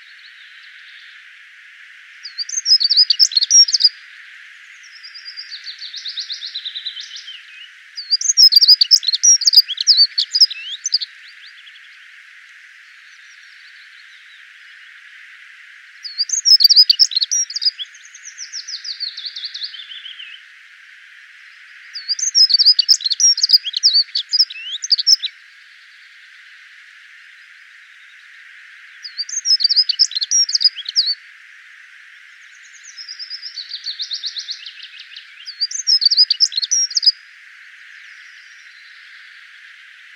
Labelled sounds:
Dunnock (Prunella modularis)
- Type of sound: song